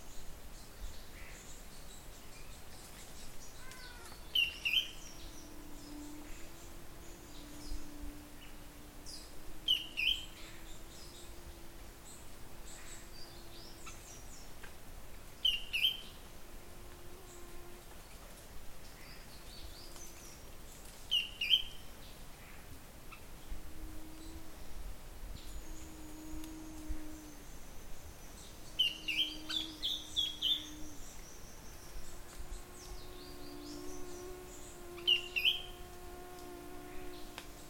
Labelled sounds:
Ferruginous Antbird (Drymophila ferruginea)
- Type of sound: song